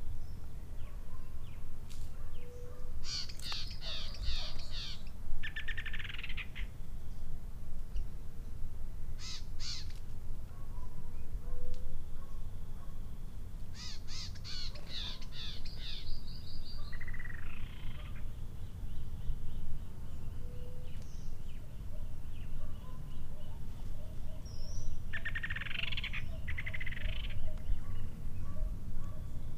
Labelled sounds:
Rusty-winged Antwren (Herpsilochmus frater)